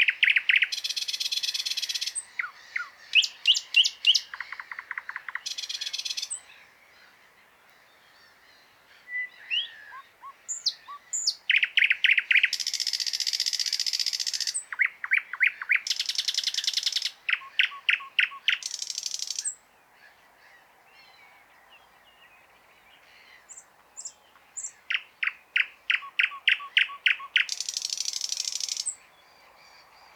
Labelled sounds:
Thrush Nightingale (Luscinia luscinia)
- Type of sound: song